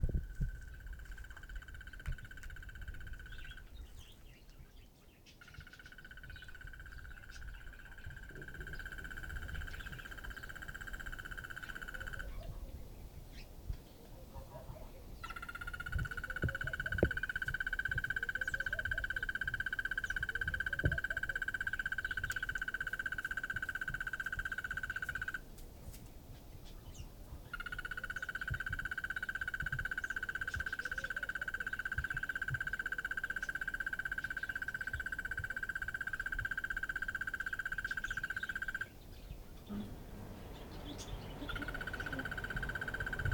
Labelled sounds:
Crested Barbet (Trachyphonus vaillantii)
- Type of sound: call
- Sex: female
- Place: ǃKheis Local Municipality (near Groblershoop), ZF Mgcawu District Municipality, Northern Cape, South Africa
- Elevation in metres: 850
- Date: 2023-10-26 18:42
- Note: Original recording, not altered. Recorded at farmhouse garden, bird was sitting in a tree on a very hot day, potential female